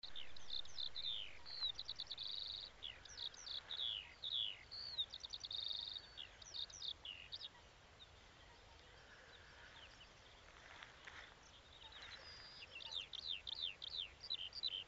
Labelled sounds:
Eurasian Skylark (Alauda arvensis)
- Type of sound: song
- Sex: male
- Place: Poretskiy rayon, Chuvashia, Russian Federation
- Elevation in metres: 80
- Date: 2013-04-21 05:00